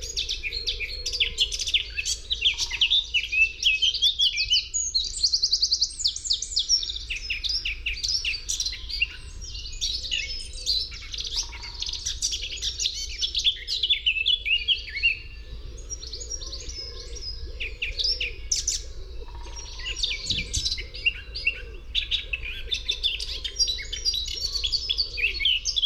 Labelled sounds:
Eurasian Blackcap (Sylvia atricapilla)
- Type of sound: song